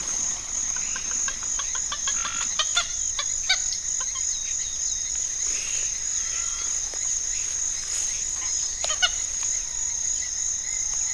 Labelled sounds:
Purple Gallinule (Porphyrio martinica)
- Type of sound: call
- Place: Rio Grande area, Bolivar, Venezuela
- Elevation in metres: 100
- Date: 2002-07-23 18:30
- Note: ID certainty 100%. (Archiv. tape 151 side B track 36 seq. A)